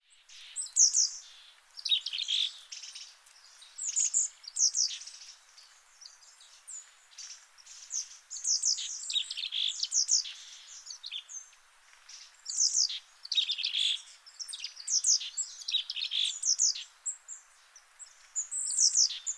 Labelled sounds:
Mexican Chickadee (Poecile sclateri)
- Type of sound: call, song
- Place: Rustler Park, Chiricahua Mountains, Cochise County, Arizona, United States
- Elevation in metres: 2570
- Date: 2007-07-06 08:29
- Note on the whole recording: It would seem that peet-peeta-dee is a song